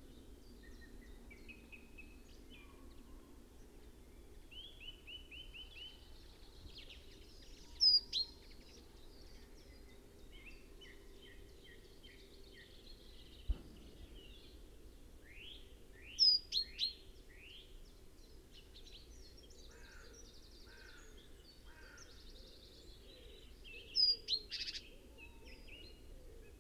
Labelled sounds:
Great Tit (Parus major)
- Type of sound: call